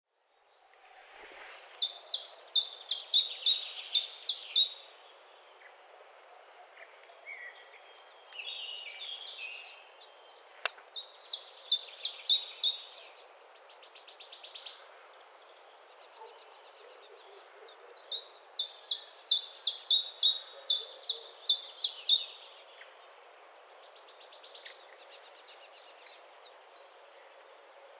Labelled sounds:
Common Chiffchaff (Phylloscopus collybita)
- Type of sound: song
- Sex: male
- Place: Gmina Dzierzgowo (near Zawady), mławski, mazowieckie, Poland
- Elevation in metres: 180
- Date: 2016-04-22 08:00